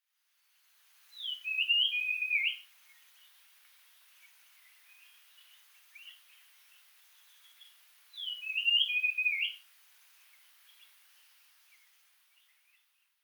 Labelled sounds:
Brown-cheeked Fulvetta (Alcippe poioicephala)
- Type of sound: song
- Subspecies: alearis
- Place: Tad Kuang Si (spring area), Luang Prabang, Laos
- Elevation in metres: 600
- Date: 2020-12-28 07:45